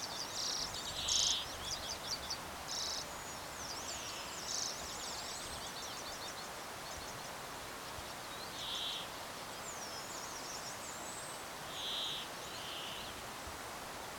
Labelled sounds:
Common Redpoll (Acanthis flammea)